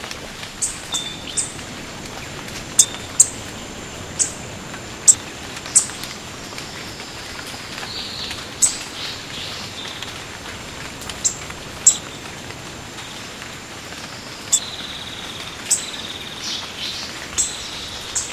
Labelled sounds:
Orange-bellied Flowerpecker (Dicaeum trigonostigma)
- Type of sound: call
- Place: Central Catchment Nature Reserve, Singapore
- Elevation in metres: 60
- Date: 2013-08-12 09:30